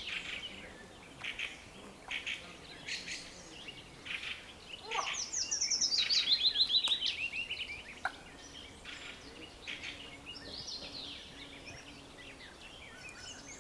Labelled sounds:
Willow Warbler (Phylloscopus trochilus)
- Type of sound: song